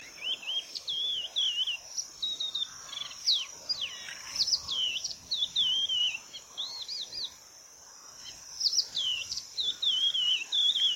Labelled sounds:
Jerdon's Babbler (Chrysomma altirostre)
- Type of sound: song
- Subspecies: griseigulare
- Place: Siang Valley, India
- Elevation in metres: 160
- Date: 2015-11-16 08:00